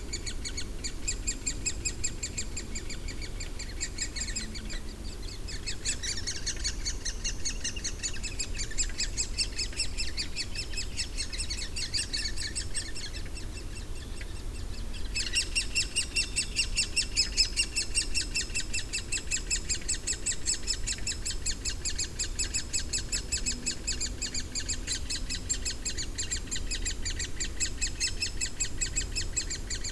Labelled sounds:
Great Spotted Woodpecker (Dendrocopos major)
- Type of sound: begging call